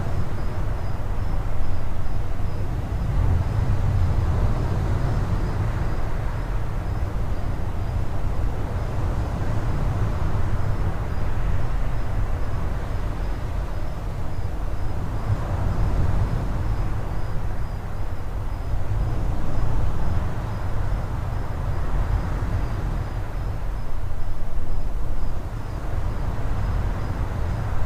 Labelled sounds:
White-rumped Swift (Apus caffer)